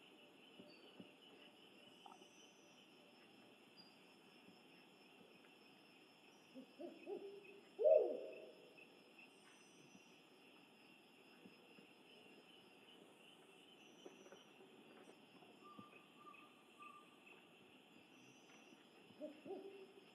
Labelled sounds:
Black-banded Owl (Strix huhula)